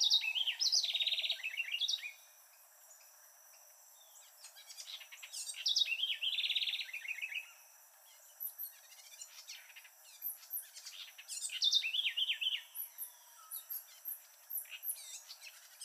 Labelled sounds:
House Wren (Troglodytes aedon)
- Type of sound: song